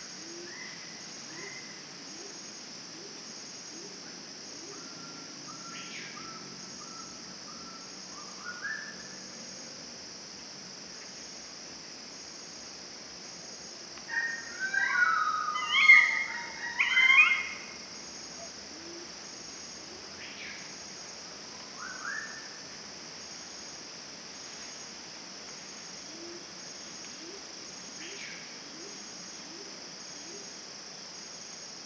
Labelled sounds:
Dusky Megapode (Megapodius freycinet)
- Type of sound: song